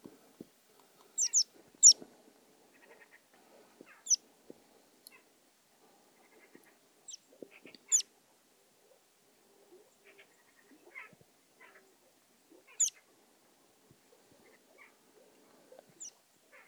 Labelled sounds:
Buff-bellied Pipit (Anthus rubescens)
- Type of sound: call
- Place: Khurkh Bird Ringing Station, Binder, Khentii, Mongolia
- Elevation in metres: 1100
- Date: 2018-09-18 08:00